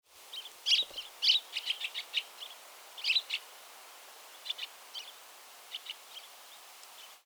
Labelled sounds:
Plain Mountain Finch (Leucosticte nemoricola)
- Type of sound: call
- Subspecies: altaica
- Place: Between Observatory and Kosmostansia, Ile-Alatau NP, Almaty, Kazakhstan
- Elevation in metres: 2900
- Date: 2013-07-16 06:00
- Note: Calls while taking off